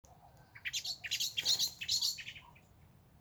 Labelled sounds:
Common Blackbird (Turdus merula)
- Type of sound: flight call
- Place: Batalha, Batalha, Leiria, Portugal
- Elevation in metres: 110
- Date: 2017-12-02 09:30